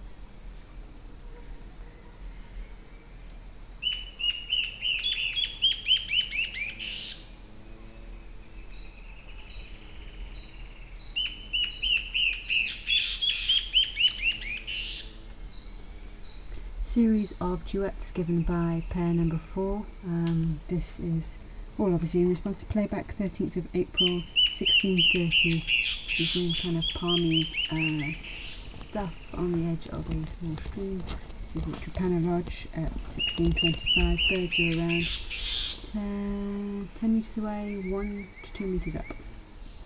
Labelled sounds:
Peruvian Warbling Antbird (Hypocnemis peruviana)
- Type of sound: song